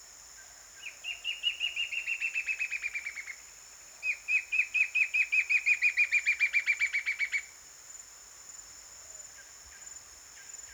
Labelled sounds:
Black-tailed Antbird (Myrmoborus melanurus)
- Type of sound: song